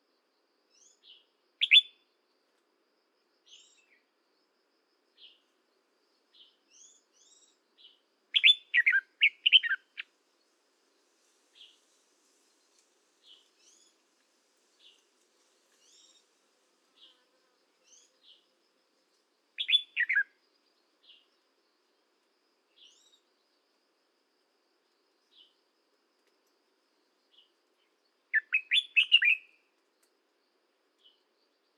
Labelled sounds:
Red-whiskered Bulbul (Pycnonotus jocosus)
- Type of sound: song